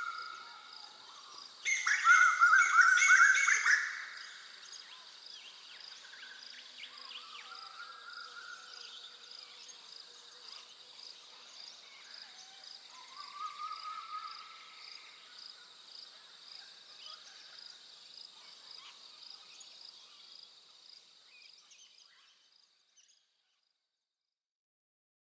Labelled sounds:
Pacific Koel (Eudynamys orientalis)